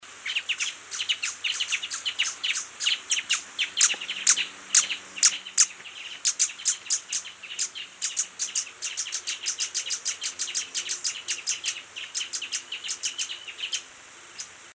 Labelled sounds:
Saw-billed Hermit (Ramphodon naevius)
- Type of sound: alarm call
- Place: Rio Florestão, Angra dos Reis, Rio de Janeiro, Brazil
- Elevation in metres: 5
- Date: 1997-02-19 11:16
- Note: DCB 156-6Ab